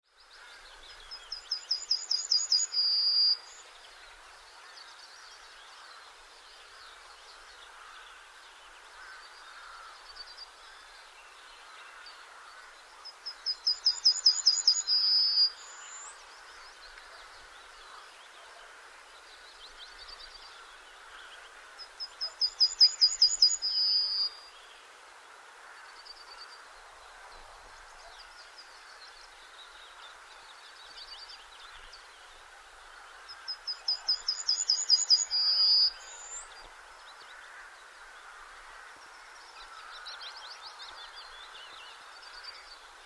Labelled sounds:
Yellowhammer (Emberiza citrinella)
- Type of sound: song
- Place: Gmina Szreńsk (near Szreńsk), mławski, mazowieckie, Poland
- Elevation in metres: 110
- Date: 2017-04-14 10:00